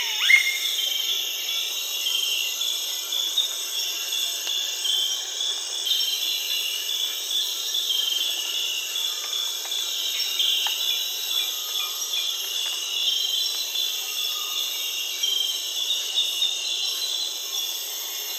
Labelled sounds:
Bar-bellied Woodcreeper (Hylexetastes stresemanni)
- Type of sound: song